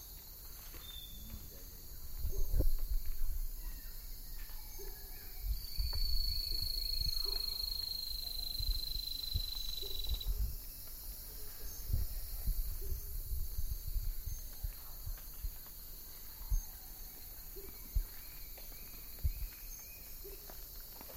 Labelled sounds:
White-chested Puffbird (Malacoptila fusca)
- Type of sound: song
- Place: Orellana, Ecuador
- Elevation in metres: 240
- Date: 2014-10-17 07:00
- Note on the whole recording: Recorded from the Maxus Road near the YRS